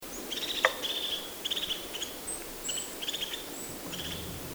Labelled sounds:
European Crested Tit (Lophophanes cristatus)
- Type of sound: alarm call
- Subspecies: cristatus
- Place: Poland Narewka, Hajnówka County, Podlaskie Voivodeship, Poland
- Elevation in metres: 150
- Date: 2009-08-20 08:00